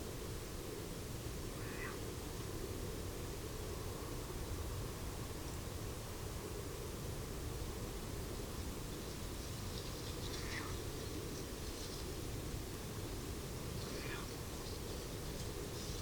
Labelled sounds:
Caspian Tern (Hydroprogne caspia)
- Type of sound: nocturnal flight call
- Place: Tjele, Viborg Municipality, Central Denmark Region, Denmark
- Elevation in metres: 10
- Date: 2022-08-23 03:30